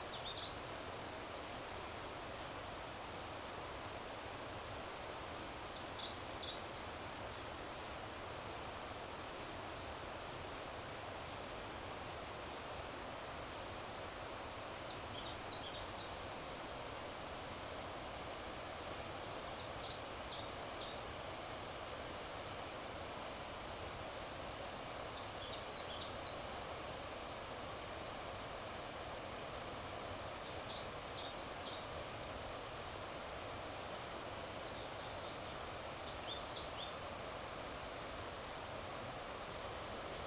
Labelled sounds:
Alström's Warbler (Phylloscopus soror)
- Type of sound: song